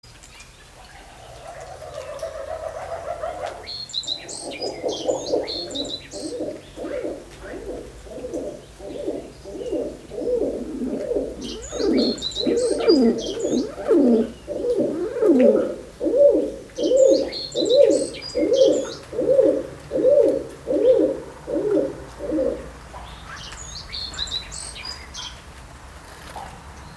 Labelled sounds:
Hill Pigeon (Columba rupestris)
- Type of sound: song
- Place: Khorolskiy rayon, Primorskiy kray, Russian Federation
- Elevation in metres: 100
- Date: 2015-05-03 08:00